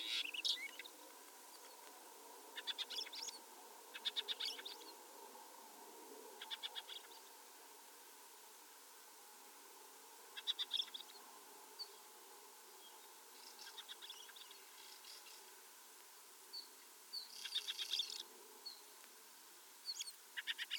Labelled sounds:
Northern Wheatear (Oenanthe oenanthe)
- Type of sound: song